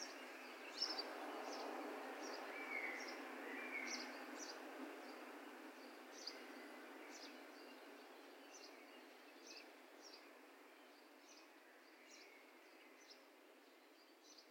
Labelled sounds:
House Sparrow (Passer domesticus)